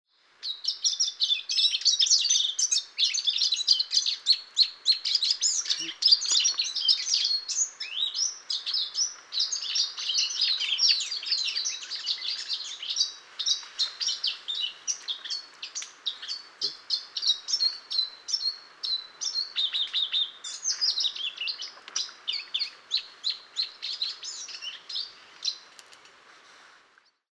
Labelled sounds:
African Blue Flycatcher (Elminia longicauda)
- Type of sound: song
- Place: Tendaba, Kiang Central, North Bank Division, Gambia
- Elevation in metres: 10
- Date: 2018-06-21 09:00